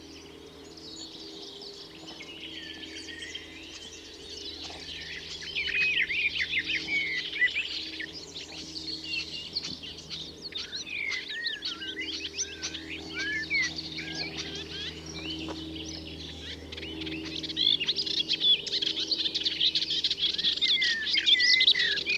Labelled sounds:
Melodious Warbler (Hippolais polyglotta)
- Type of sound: "djiek" call, alarm call
- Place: Moisson, Yvelines, Île-de-France, France
- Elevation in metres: 30
- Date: 2018-05-01 08:00